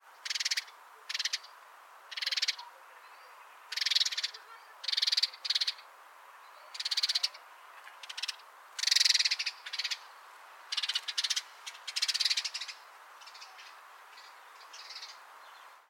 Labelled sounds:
House Sparrow (Passer domesticus)
- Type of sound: alarm call
- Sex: female
- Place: Głogów (near Ruszowice), głogowski, Województwo dolnośląskie, Poland
- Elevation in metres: 100
- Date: 2022-06-26 13:10
- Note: garden in the city